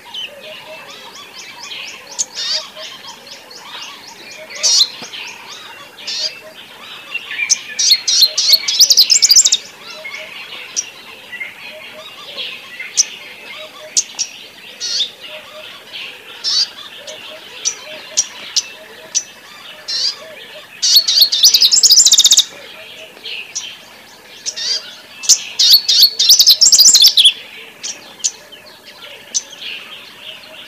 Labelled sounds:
White-bellied Sunbird (Cinnyris talatala)
- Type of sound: song